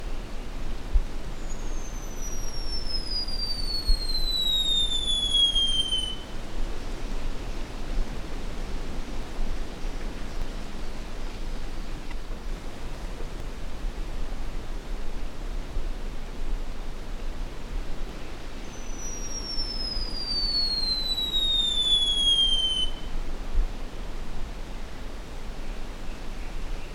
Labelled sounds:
Sharpbill (Oxyruncus cristatus)
- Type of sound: song
- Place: Bandeira, Minas Gerais, Brazil
- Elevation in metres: 400
- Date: 2016-09-19 08:00